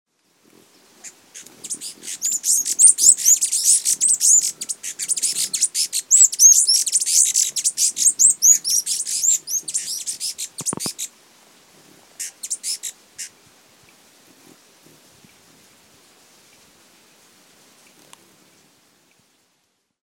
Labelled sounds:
Tyrian Metaltail (Metallura tyrianthina)
- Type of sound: song
- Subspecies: tyrianthina
- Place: Lagunas de Manú, Saraguro, Loja, Ecuador
- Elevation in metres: 3400
- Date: 2013-11-08 06:30